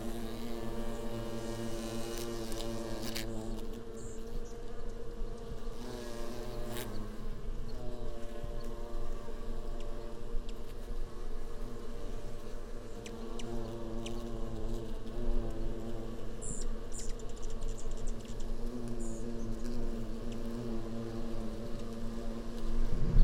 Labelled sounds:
Rufous Hummingbird (Selasphorus rufus)